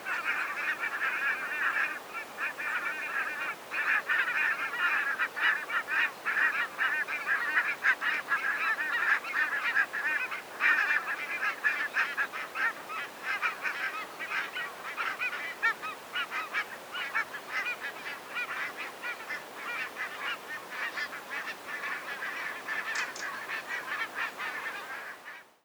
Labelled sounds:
Barnacle Goose (Branta leucopsis)
- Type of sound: flight call